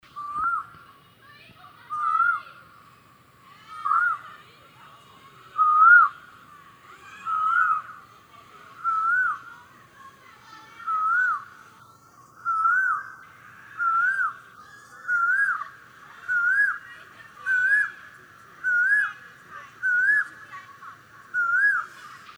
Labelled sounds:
Asian Koel (Eudynamys scolopaceus)
- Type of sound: call, song
- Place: Bangkok, Bangkok, Thailand
- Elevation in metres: 3
- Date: 2012-11-22 16:30